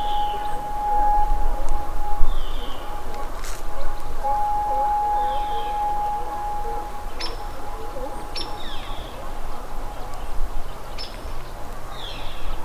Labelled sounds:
Hairy Woodpecker (Leuconotopicus villosus)
- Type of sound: call